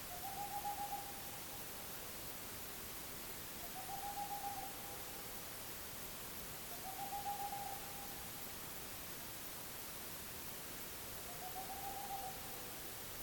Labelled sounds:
Boreal Owl (Aegolius funereus)